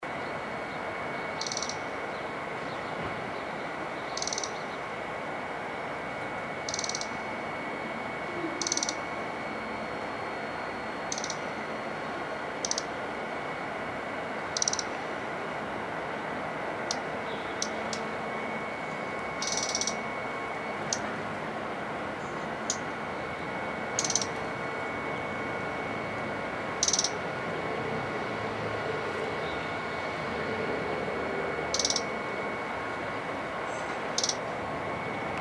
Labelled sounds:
Red-breasted Flycatcher (Ficedula parva)
- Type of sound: call
- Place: Batumi, Adjara, Georgia
- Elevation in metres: 10
- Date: 2014-10-04 05:30
- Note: This sounds like winter wren but the bird was moving in the tree canopy and I couldnt see it well. Habitat: urban park